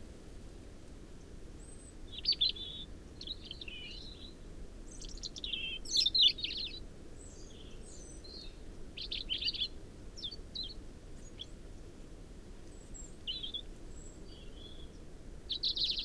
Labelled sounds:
European Robin (Erithacus rubecula)
- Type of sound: song